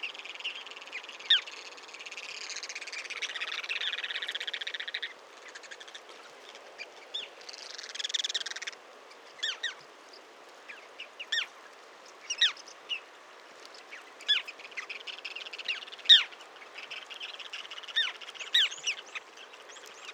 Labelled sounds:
Ruddy Turnstone (Arenaria interpres)